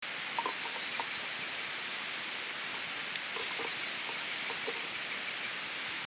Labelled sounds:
Rufous-thighed Hawk (Accipiter erythronemius)
- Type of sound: call
- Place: Eldorado, Misiones, Argentina
- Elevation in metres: 173
- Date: 2007-01-11 08:00